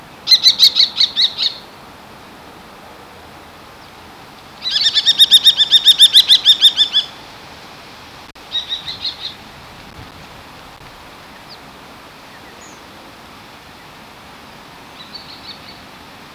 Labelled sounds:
Common Kestrel (Falco tinnunculus)
- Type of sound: call
- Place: Davron, Yvelines, Île-de-France, France
- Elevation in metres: 110
- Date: 2021-09-01 09:00